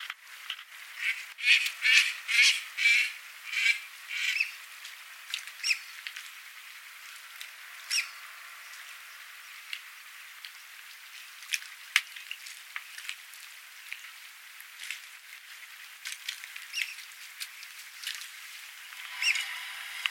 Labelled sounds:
Sunda Teal (Anas gibberifrons)
- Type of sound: call, flight call
- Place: Muara Angke NR--northern section, Indonesia
- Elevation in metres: -10
- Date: 2023-04-05 06:56